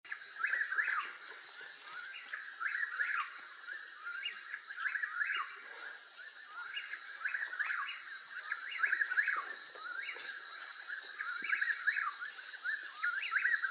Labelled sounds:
Chuck-will's-widow (Antrostomus carolinensis)
- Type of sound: song
- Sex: male
- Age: adult
- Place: Osage Hills State Park, Osage County, Oklahoma, United States
- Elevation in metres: 260
- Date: 2023-05-08 04:42
- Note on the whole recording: not seen; joint chorus with Eastern Whip-poor-will, which is fun in a way